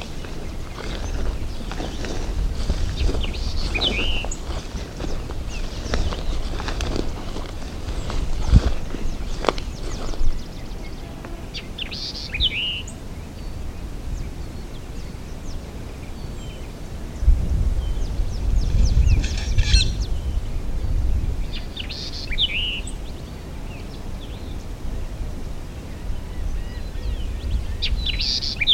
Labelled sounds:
White-eyed Vireo (Vireo griseus)
- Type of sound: song